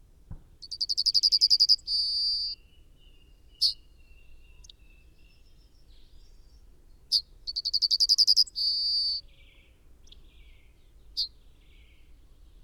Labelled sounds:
Yellowhammer (Emberiza citrinella)